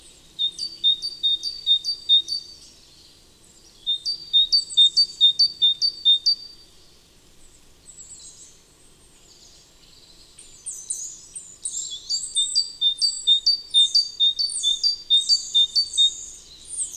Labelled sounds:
Great Tit (Parus major)
- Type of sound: song
- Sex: male
- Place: Fontaine-le-Comte, Vienne, Nouvelle-Aquitaine, France
- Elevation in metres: 140
- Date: 2020-02-15 16:30
- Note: Parabole DIY (2 x micros EM 172) + Zoom F1